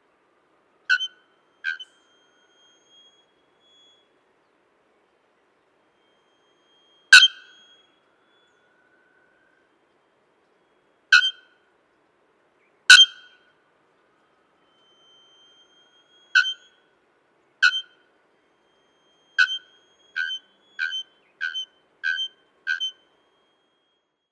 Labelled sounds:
Bare-throated Bellbird (Procnias nudicollis)
- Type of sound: Song